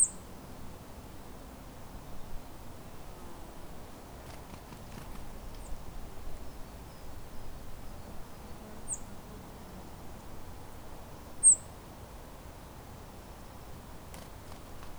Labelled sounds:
Rock Bunting (Emberiza cia)
- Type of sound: call